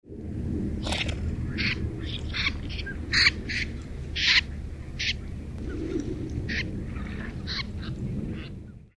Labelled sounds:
Common Snipe (Gallinago gallinago)
- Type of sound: alarm call
- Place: Mirandola, Provincia di Modena, Emilia-Romagna, Italy
- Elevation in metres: 10
- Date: 2016-12-04 15:42